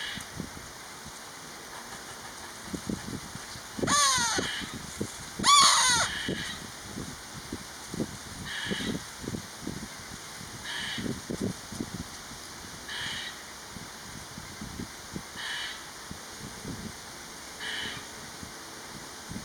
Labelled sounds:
Cooper's Hawk (Accipiter cooperii)
- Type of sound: call